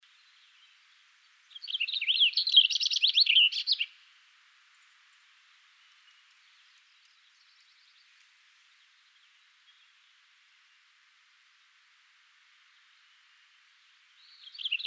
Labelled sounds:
Cassin's Finch (Haemorhous cassinii)
- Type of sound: song
- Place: Lamoille Canyon, Ruby Mountains, Nevada, United States
- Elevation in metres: 2700
- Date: 2018-06-11 07:46